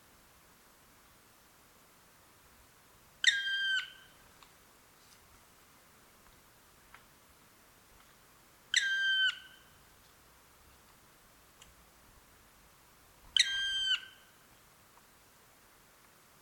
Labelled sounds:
Black Woodpecker (Dryocopus martius)